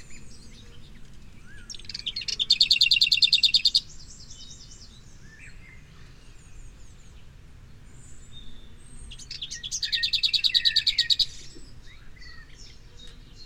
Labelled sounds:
Lesser Whitethroat (Curruca curruca)
- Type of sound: song